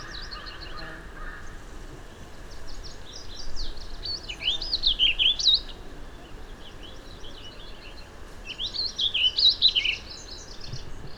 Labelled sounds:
Warbling Vireo (Vireo gilvus)
- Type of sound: song
- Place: Soldier Creek Canyon, Ruby Mountains, Elko County, Nevada, United States
- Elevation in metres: 2000
- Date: 2021-06-22 07:00